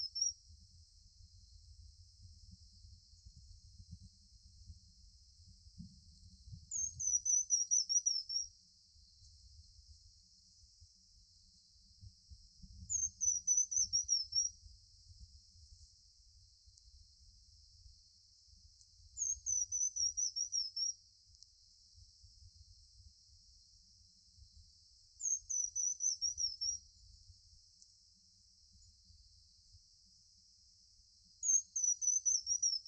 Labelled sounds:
Nepal Cupwing (Pnoepyga immaculata)
- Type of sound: song